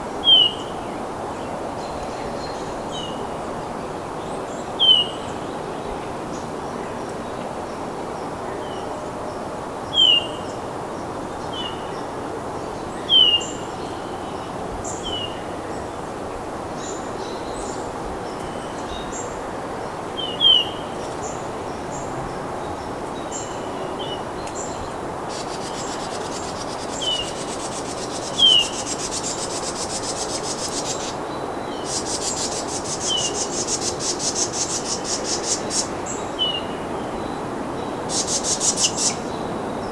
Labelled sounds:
Hermit Thrush (Catharus guttatus)
- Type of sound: call